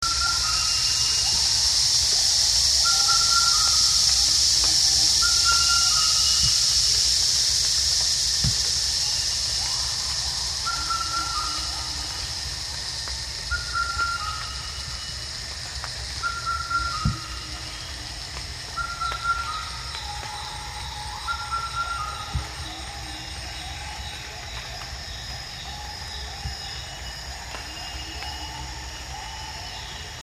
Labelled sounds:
Indian Cuckoo (Cuculus micropterus)
- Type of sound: song
- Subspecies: concretus
- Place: Endau Rompin National Park, Malaysia
- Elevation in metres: 80
- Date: 2018-06-23 08:00